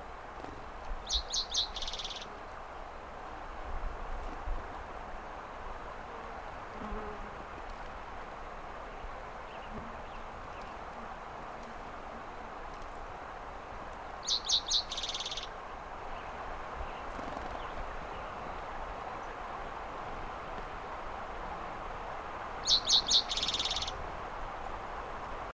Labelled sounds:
Spotted Towhee (Pipilo maculatus)
- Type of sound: song